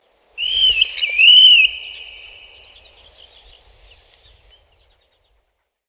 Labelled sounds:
Spotted Redshank (Tringa erythropus)
- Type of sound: song
- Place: Kuusamo, Koillismaa, Northern Ostrobothnia, Finland
- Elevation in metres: 260
- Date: 2008-06-03 07:00